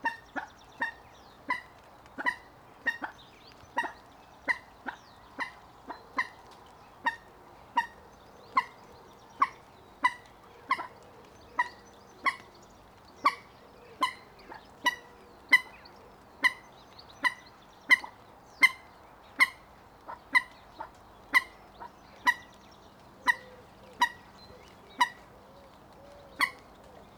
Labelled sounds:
Common Moorhen (Gallinula chloropus)